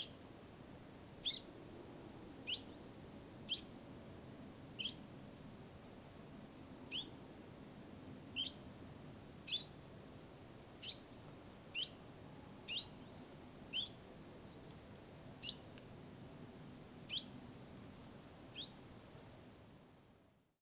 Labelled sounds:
Common Chiffchaff (Phylloscopus collybita)
- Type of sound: subsong?